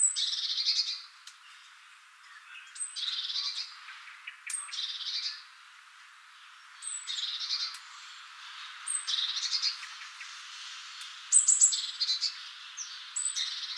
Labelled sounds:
Eurasian Blue Tit (Cyanistes caeruleus)
- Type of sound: 'alarm angry'